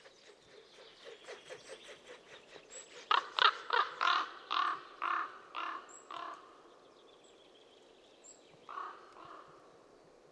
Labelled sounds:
Northern Raven (Corvus corax)
- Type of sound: alarm call, call, flight call
- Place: Bellefontaine, Jura, Bourgogne-Franche-Comté, France
- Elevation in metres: 1300
- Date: 2021-04-19 06:30